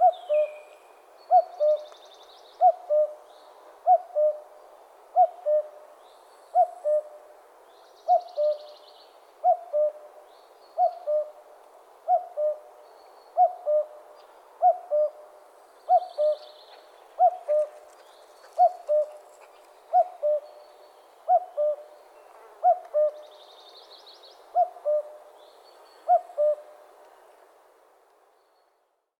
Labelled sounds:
Common Cuckoo (Cuculus canorus)
- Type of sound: song